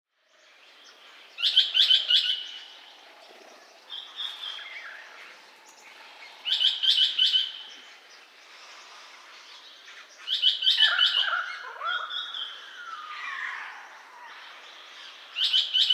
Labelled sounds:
Australian Logrunner (Orthonyx temminckii)
- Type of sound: song
- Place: Enfield State Forest, New South Wales, Australia
- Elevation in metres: 1100
- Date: 2020-06-26 07:00